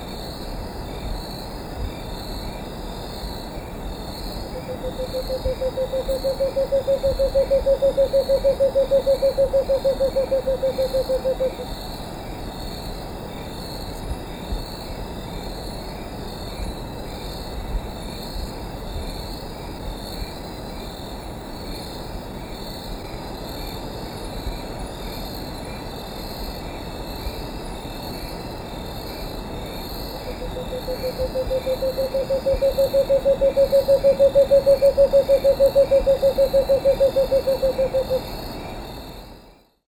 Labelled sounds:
Cinnamon Screech Owl (Megascops petersoni)
- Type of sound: song